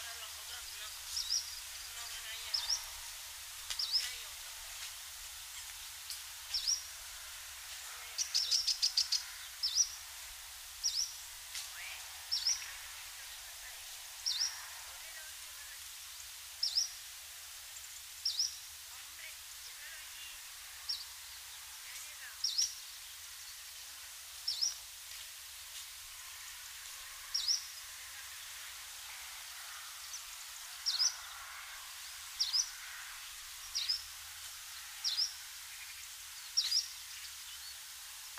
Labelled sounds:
Hume's Leaf Warbler (Phylloscopus humei)
- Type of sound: call